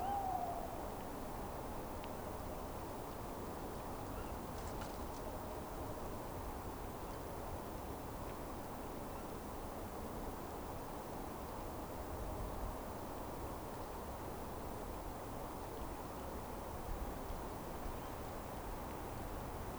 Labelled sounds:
Tawny Owl (Strix aluco)